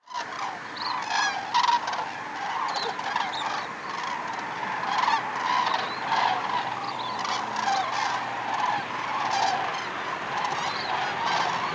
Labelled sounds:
Common Crane (Grus grus)
- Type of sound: flight call
- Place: Hortobágyi National Park (near Tiszacsege), Balmazújvárosi, Hajdú-Bihar, Hungary
- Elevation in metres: 90
- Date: 2014-10-26 16:30
- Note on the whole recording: Big flock passing overhead